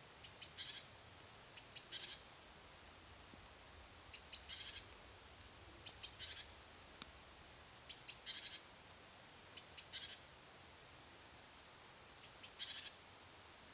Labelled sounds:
Great Tit (Parus major)
- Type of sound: song